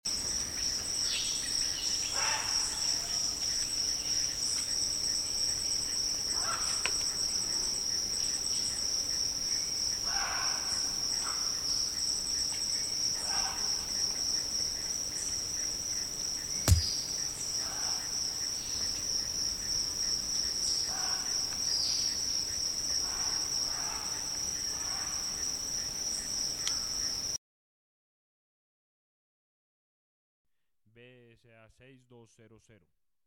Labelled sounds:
Scarlet Macaw (Ara macao)
- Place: PNN Chiribiquete, cunaré- Amú, Colombia
- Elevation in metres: 350
- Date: 2001-01-02